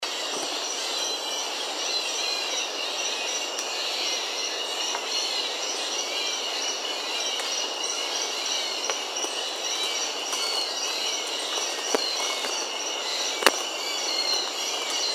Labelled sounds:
Lilac-tailed Parrotlet (Touit batavicus)
- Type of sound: call, perched calls
- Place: Raleigh Falls, Coppename River, Suriname
- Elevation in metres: 70
- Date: 2011-03-10 8:30